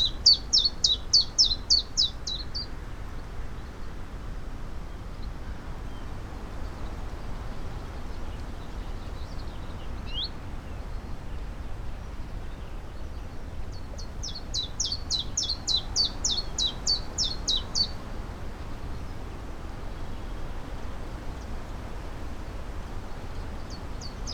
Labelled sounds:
Common Chiffchaff (Phylloscopus collybita)